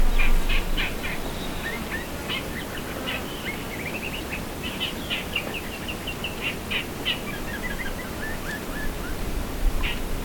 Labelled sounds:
Cook Reed Warbler (Acrocephalus kerearako)
- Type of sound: song
- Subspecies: kerearako
- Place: Lake Tiriara, Mangaia, Puna Veitatei, Cook Islands, New Zealand
- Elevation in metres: 10
- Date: 2017-03-13 12:00
- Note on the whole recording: A small lake occupies the southern part of Mangaia creating a freshwater marsh with reeds worthy of any Reed-Warbler. This bird was singing from the cover of reed beds in the lake